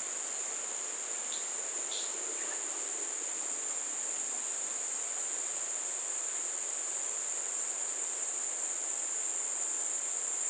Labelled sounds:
Amazonian Black Tyrant (Knipolegus poecilocercus)
- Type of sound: song